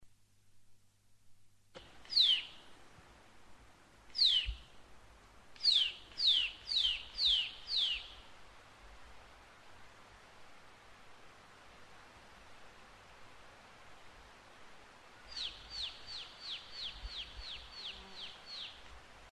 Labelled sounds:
Turquoise Jay (Cyanolyca turcosa)
- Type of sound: call, song
- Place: Reserva Tapichalaca, Valladolid, Zamora-Chinchipe, Ecuador
- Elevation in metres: 2450
- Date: 2005-12-19 11:00